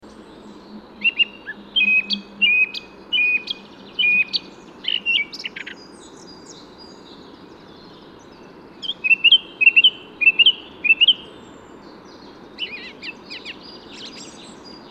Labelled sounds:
Song Thrush (Turdus philomelos)
- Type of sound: song
- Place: Jeżyce, Poznań, Wielkopolskie Voivodeship, Poland
- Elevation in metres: 90
- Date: 2014-03-20 07:00